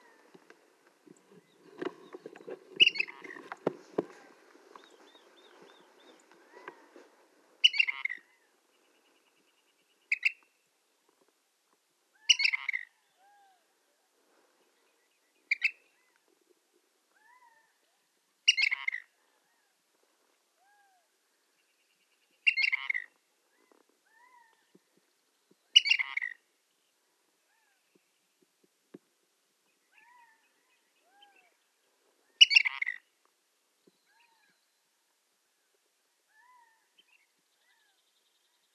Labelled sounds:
Ash-throated Flycatcher (Myiarchus cinerascens)